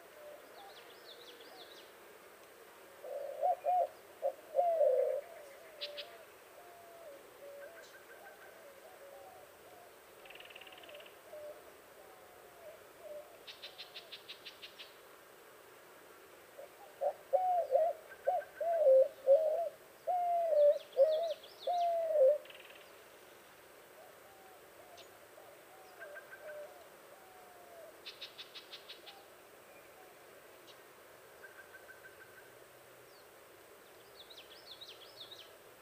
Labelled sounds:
White-winged Dove (Zenaida asiatica)
- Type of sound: song